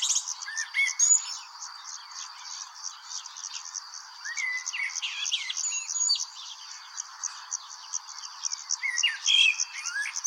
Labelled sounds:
Common Blackbird (Turdus merula)